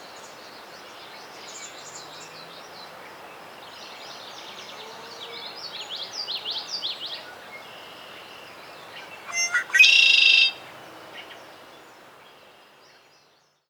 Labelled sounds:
Red-winged Blackbird (Agelaius phoeniceus)